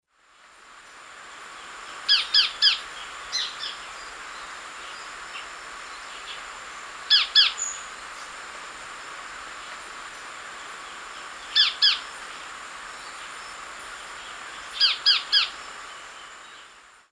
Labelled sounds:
Grey-capped Flycatcher (Myiozetetes granadensis)
- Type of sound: call
- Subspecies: occidentalis
- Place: Esmeraldas: Playa de Oro, village and vicinity, Río Santiago, Ecuador
- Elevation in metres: 60
- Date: 1996-05-26
- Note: Moore et al. 2013: Bird Sounds of Ecuador DVD Several birds. Intervals shortened, edited